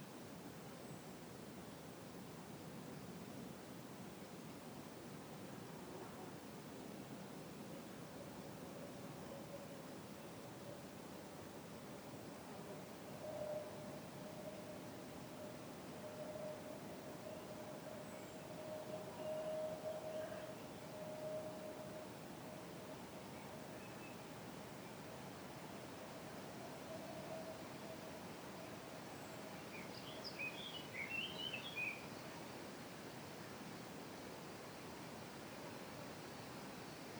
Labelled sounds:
Eurasian Blackcap (Sylvia atricapilla)